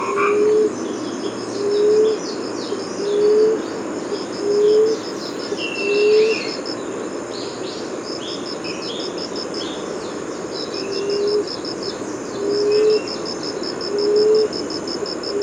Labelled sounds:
Common Emerald Dove (Chalcophaps indica)
- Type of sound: song
- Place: Orchid Island, Taiwan
- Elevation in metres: 40
- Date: 2020-04-17 06:30